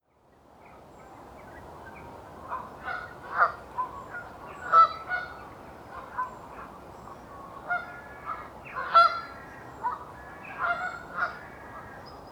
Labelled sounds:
Canada Goose (Branta canadensis)
- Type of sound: call
- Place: Combe Country park, Coventry, West Midlands, England, United Kingdom
- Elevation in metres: 80
- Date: 2020-10-15 15:45